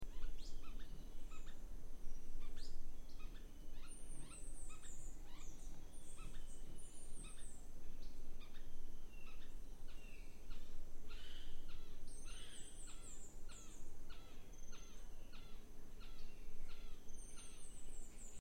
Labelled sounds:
Ochre-bellied Flycatcher (Mionectes oleagineus)
- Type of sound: song
- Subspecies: pacificus
- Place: Rio Palenque, Patricia Pilar, Los Rios, Ecuador
- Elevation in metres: 250
- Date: 2009-10-23 06:53